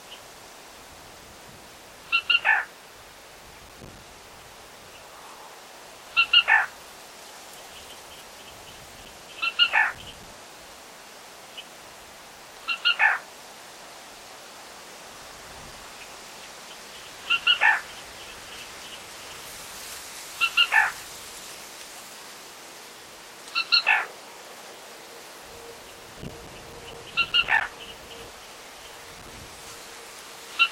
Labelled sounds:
Black Rail (Laterallus jamaicensis)
- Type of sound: song